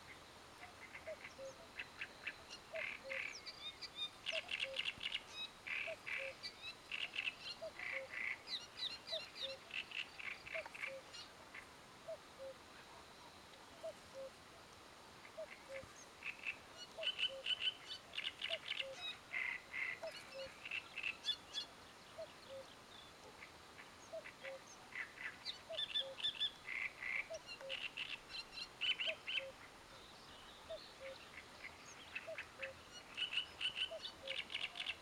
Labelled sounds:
Great Reed Warbler (Acrocephalus arundinaceus)
- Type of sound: song